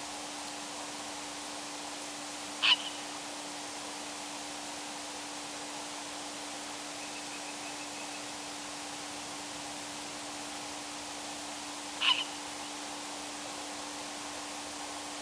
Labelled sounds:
Purple Heron (Ardea purpurea)